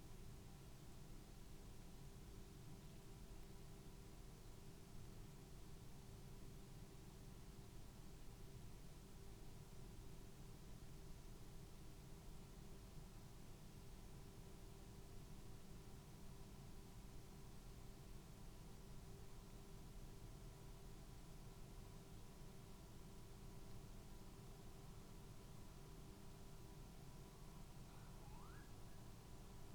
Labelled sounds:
Tawny Owl (Strix aluco)